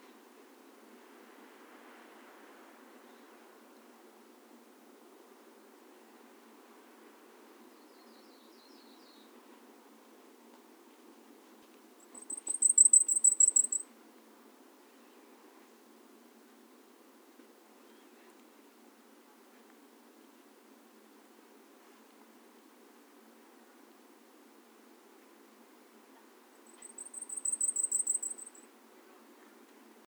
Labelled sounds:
Blackpoll Warbler (Setophaga striata)
- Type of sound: song